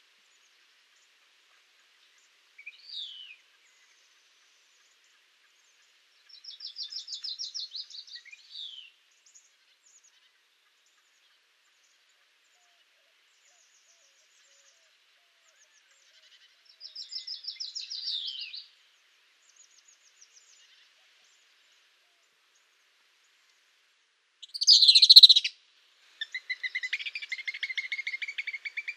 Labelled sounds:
Thick-billed Kingbird (Tyrannus crassirostris)
- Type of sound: call